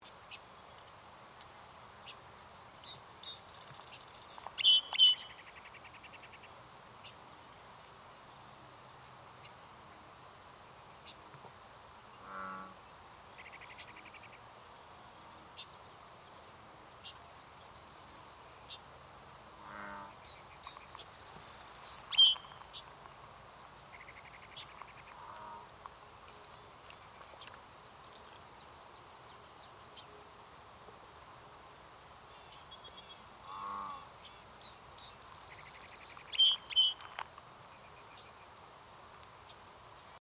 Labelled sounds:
Song Sparrow (Melospiza melodia)
- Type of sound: song
- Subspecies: fallax
- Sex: male
- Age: adult
- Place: Beal Lake Restoration Area, Havasu National Wildlife Refuge (near Topock), Mohave, Arizona, United States
- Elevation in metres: 140
- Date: 2023-04-25 09:00
- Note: About 5m away in shrubs on edge of wetland